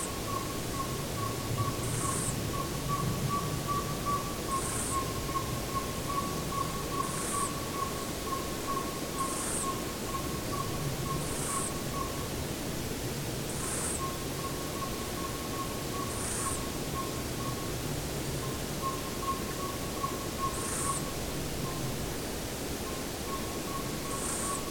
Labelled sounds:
Northern Saw-whet Owl (Aegolius acadicus)